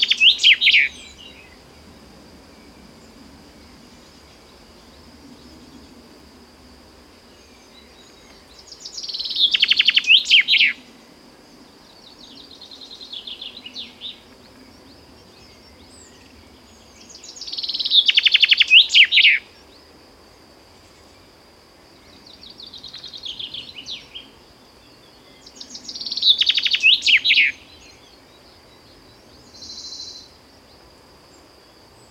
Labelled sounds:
Common Chaffinch (Fringilla coelebs)